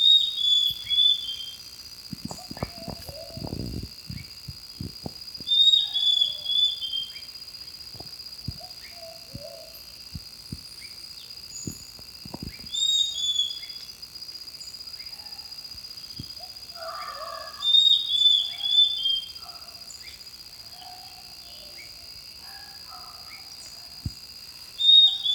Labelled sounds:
Cordillera Azul Antbird (Myrmoderus eowilsoni)
- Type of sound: song